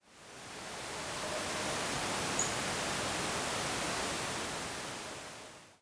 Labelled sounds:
Song Thrush (Turdus philomelos)
- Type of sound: flight call
- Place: Santa Maria, Mato Santo Espírito(near Tavira), Tavira, Faro, Portugal
- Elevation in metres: 30
- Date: 2019-10-16 02:59